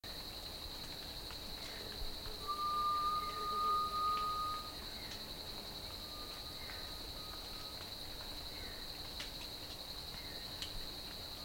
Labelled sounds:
Cinereous Tinamou (Crypturellus cinereus)
- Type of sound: song
- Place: PNN Chiribiquete, Solano, Caquetá, Colombia
- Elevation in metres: 350
- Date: 2000-01-04